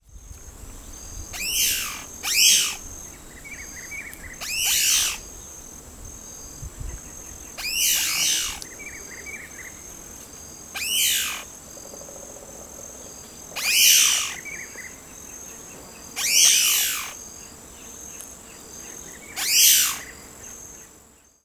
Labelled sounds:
Large-tailed Antshrike (Mackenziaena leachii)
- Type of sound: call
- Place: Iguazú National Park (near Puerto Iguazú), Iguazú, Misiones, Argentina
- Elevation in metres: 240
- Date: 2021-08-23 10:30